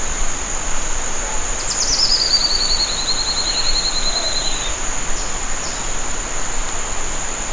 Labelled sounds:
Grey Elaenia (Myiopagis caniceps)
- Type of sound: song
- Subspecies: cinerea
- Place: Reserva Natural La Isla Escondida, Orito, Putumayo, Colombia
- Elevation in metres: 850
- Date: 2022-04-12 09:47